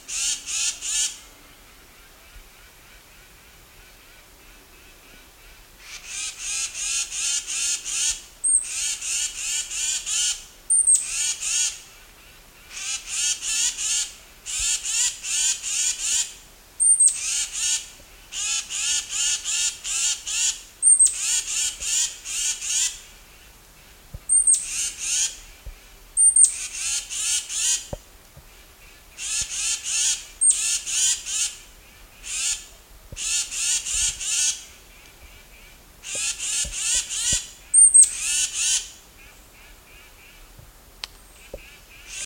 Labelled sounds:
Tufted Titmouse (Baeolophus bicolor)
- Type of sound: call